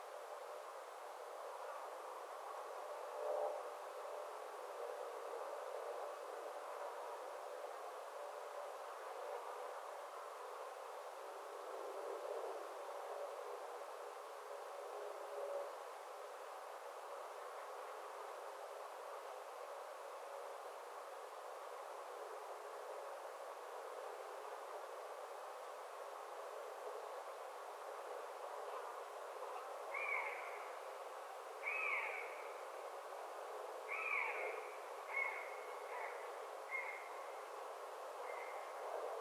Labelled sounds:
Eurasian Jay (Garrulus glandarius)
- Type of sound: call